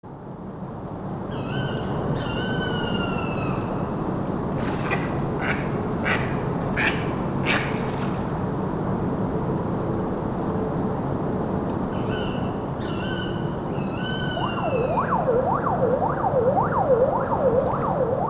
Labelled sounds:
Tawny Owl (Strix aluco)
- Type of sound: call
- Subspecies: aluco
- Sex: female
- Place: Cheboksary, gorod Cheboksary, Chuvash Republic, Russian Federation
- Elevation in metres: 160
- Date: 2019-09-01 23:30